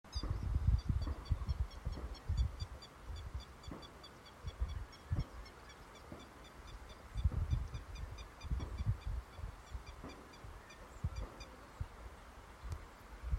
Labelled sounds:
Grey-headed Lapwing (Vanellus cinereus)
- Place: Shangrao Shi, Jiangxi Sheng, China
- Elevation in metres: 70
- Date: 2021-02-17 10:00